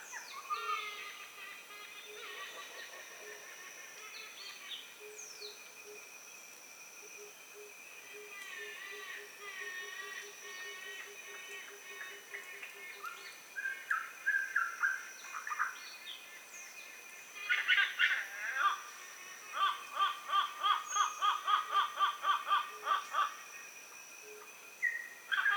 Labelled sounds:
Yellow-casqued Hornbill (Ceratogymna elata)